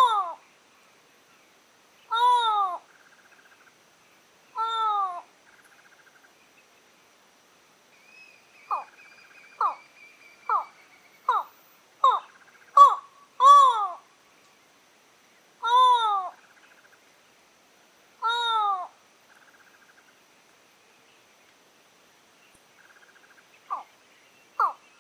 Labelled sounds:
Collared Forest Falcon (Micrastur semitorquatus)
- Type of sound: song